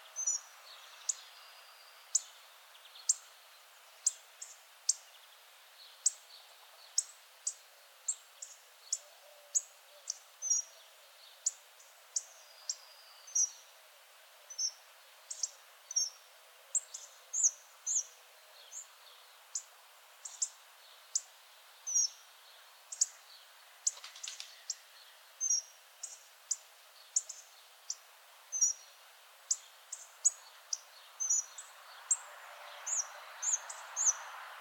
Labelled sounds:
Hawfinch (Coccothraustes coccothraustes)
- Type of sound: song